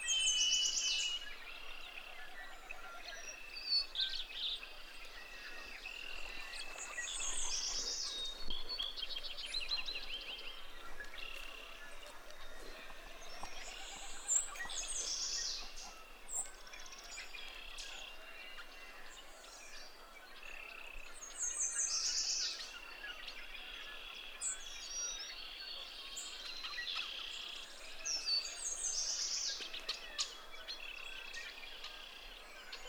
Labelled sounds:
Harris's Sparrow (Zonotrichia querula)